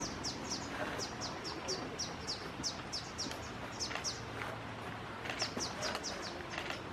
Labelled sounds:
Southern Double-collared Sunbird (Cinnyris chalybeus)
- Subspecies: chalybeus
- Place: City of Cape Town (near Cape Town), City of Cape Town Metropolitan Municipality, Western Cape, South Africa
- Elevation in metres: 300
- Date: 2023-05-01 09:00